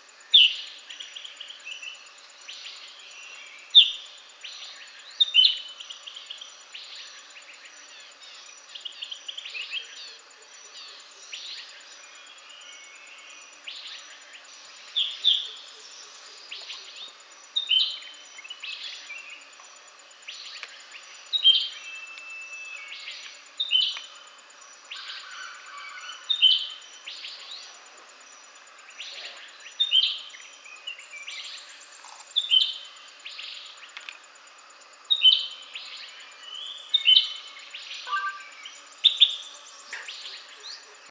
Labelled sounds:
Red-whiskered Bulbul (Pycnonotus jocosus)
- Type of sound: call